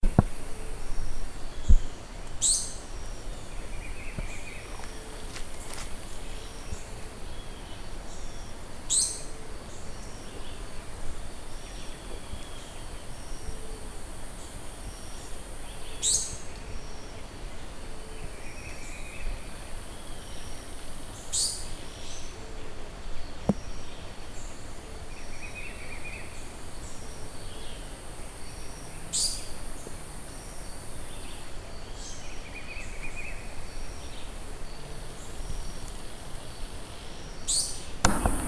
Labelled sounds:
Black-cheeked Gnateater (Conopophaga melanops)
- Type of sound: call
- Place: Reserva Biológica Municipal Poço D'Anta, Brazil
- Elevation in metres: 850
- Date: 2014-01-05 07:15